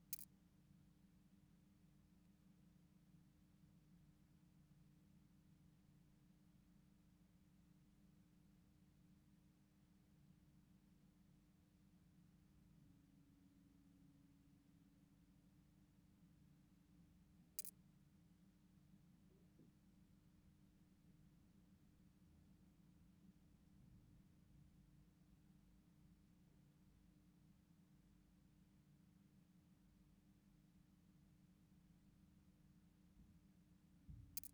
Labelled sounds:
Poecilimon superbus
- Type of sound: calling song